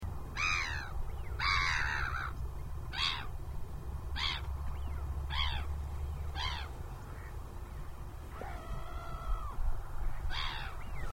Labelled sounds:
Black-headed Gull (Chroicocephalus ridibundus)
- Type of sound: flight call
- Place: Cuckmere Valley south of A259, United Kingdom
- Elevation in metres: 3
- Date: 2012-02-07 10:15